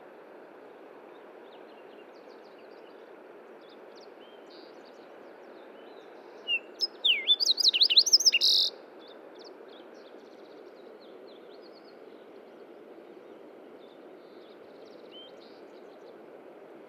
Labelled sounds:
Thick-billed Fox Sparrow (Passerella megarhyncha)
- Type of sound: song